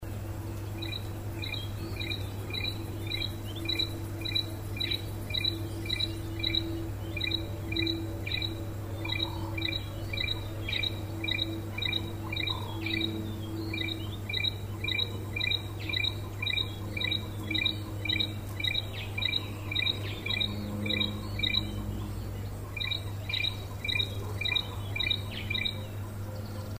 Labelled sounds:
Stierling's Wren-Warbler (Calamonastes stierlingi)
- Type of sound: song
- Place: Hoedspruit, South Africa
- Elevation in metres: 523
- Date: 2009-01-12